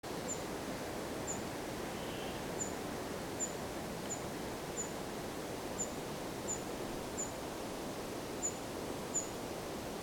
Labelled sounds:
Olive-backed Pipit (Anthus hodgsoni)
- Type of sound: alarm call
- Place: Momskiy Natsional'nyy Ulus, Sakha Republic, Russian Federation
- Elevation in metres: 440
- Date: 2021-06-10 07:00